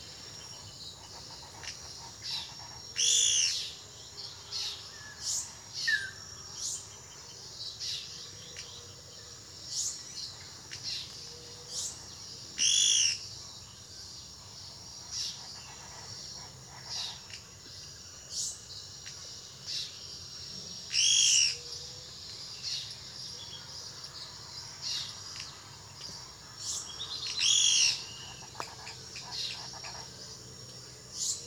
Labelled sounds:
Pale-eyed Pygmy Tyrant (Atalotriccus pilaris)
- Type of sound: song
- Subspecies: pilaris
- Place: Piedras, Tolima, Colombia
- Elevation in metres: 650
- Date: 2022-04-17 07:37